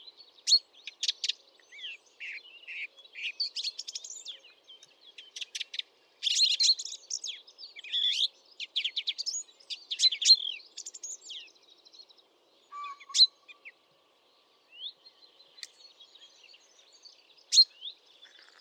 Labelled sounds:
Red-backed Shrike (Lanius collurio)
- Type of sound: song
- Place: Fontainebleau, Seine-et-Marne, Île-de-France, France
- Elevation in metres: 130
- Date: 2020-05-18 06:00